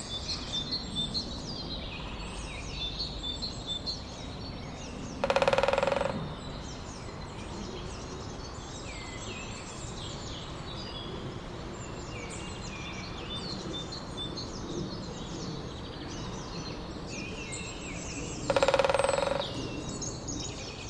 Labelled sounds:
Great Spotted Woodpecker (Dendrocopos major)
- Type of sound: drumming